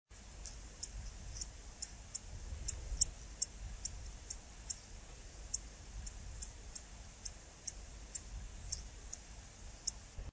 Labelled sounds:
Pampa Finch (Embernagra platensis)
- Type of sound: call
- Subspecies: platensis
- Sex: female, male
- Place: Arroyo Las Garzas, Lobos, Buenos Aires, Argentina
- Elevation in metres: 30
- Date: 1979-03-24 09:00
- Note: Calls of one finch of unknown sex. Perched in bunch-grass in a marshy area